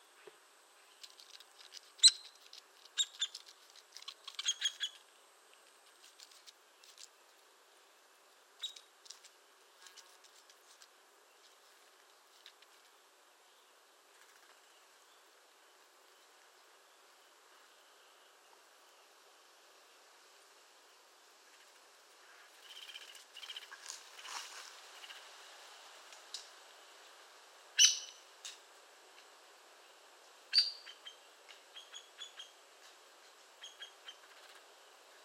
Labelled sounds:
Arizona Woodpecker (Leuconotopicus arizonae)
- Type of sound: call